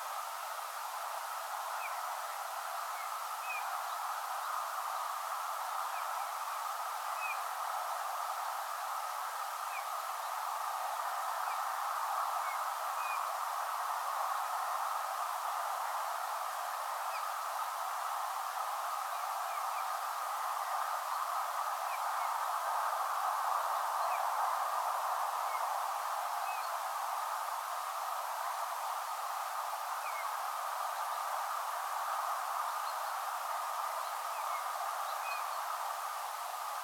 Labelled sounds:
Eurasian Bullfinch (Pyrrhula pyrrhula)
- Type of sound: call